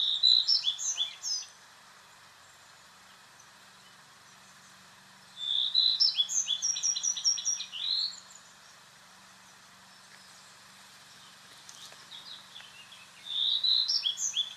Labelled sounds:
Common Redstart (Phoenicurus phoenicurus)
- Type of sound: song